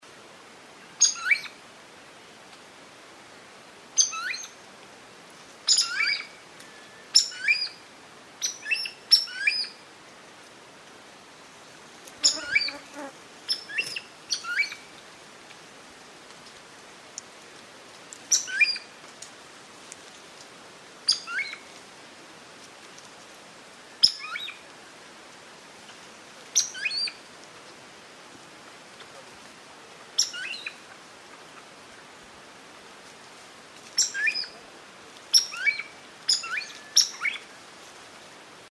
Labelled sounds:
Groove-billed Ani (Crotophaga sulcirostris)
- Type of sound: song
- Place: Carretera El Cisne - Ambocas, Loja, Ecuador
- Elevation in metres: 1300
- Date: 2010-12-27 08:00